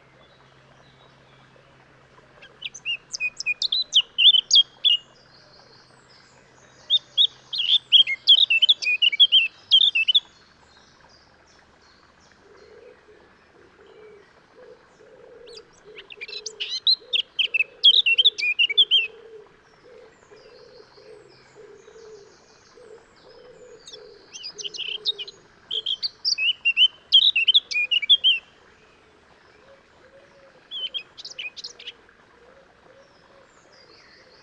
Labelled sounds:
Eurasian Blackcap (Sylvia atricapilla)
- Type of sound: song